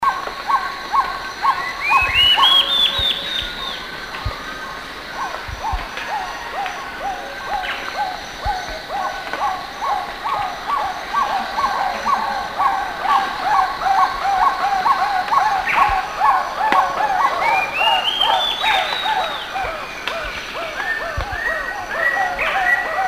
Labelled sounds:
Olivaceous Woodcreeper (Sittasomus griseicapillus)
- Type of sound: song
- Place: Rio Purús, state of Acre, Brazil
- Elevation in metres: 100
- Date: 2007-08-19 08:00